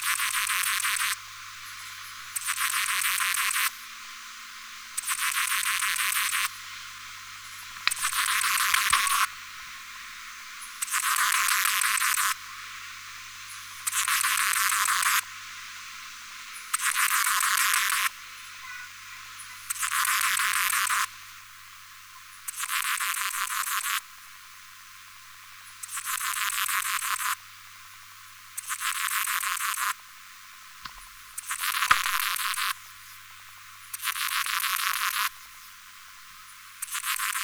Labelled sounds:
Pygmy Saddle Bush-cricket (Ephippiger ruffoi)
- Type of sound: calling song